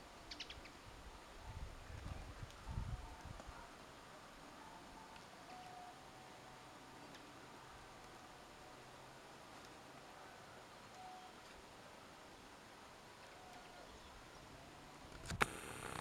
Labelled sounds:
Common Linnet (Linaria cannabina)
- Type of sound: song